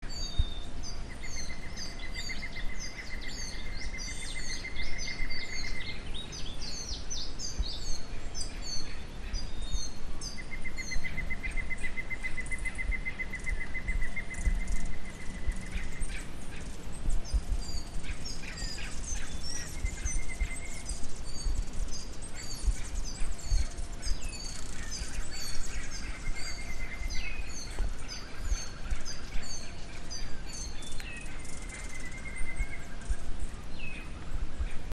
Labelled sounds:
Peruvian Wren (Cinnycerthia peruana)
- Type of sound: call, song
- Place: Carpish Tunnel, near Huanuco, Peru
- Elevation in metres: 2000
- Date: 2013-06-26 7:00